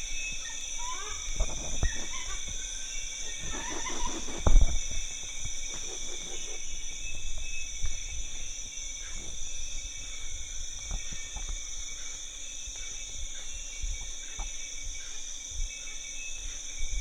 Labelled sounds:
Black-casqued Hornbill (Ceratogymna atrata)